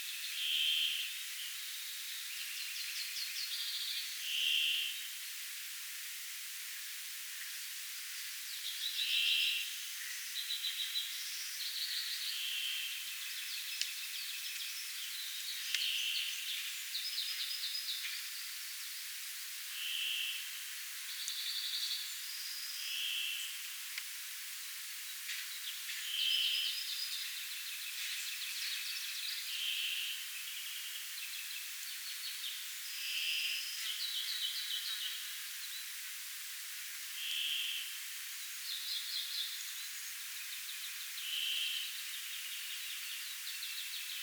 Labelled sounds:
Brambling (Fringilla montifringilla)
- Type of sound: call
- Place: Baikal Ringing Station, Tankhoy, Irkutsk, Russian Federation
- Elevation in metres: 440
- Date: 2018-06-08 09:10